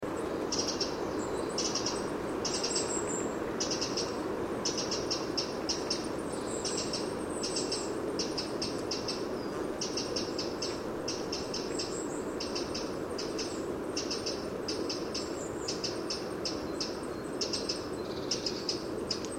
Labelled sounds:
Eurasian Wren (Troglodytes troglodytes)
- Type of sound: alarm call
- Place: Pilat Natural Regional Park (near Pélussin), Loire, Auvergne-Rhône-Alpes, France
- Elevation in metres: 1100
- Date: 2018-10-21 08:30